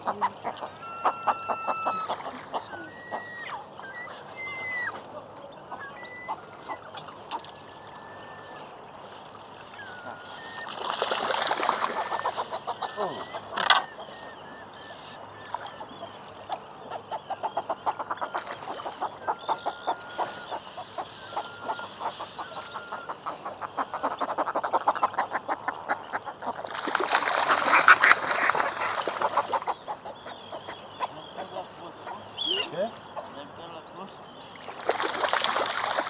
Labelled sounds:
Northern Fulmar (Fulmarus glacialis)
- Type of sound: call, song
- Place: Grundarfjörður, Iceland
- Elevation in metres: 0
- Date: 2018-07-17 22:00